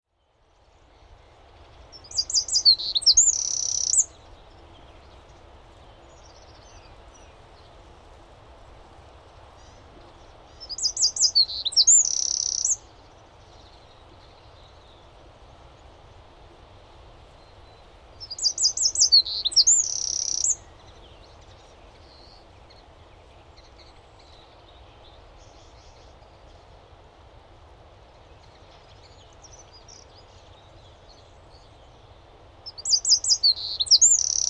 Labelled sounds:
Eurasian Wren (Troglodytes troglodytes)
- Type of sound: song
- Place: Lagoa de Traba, Laxe, Galicia, Spain
- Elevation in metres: 10
- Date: 2023-02-03 14:30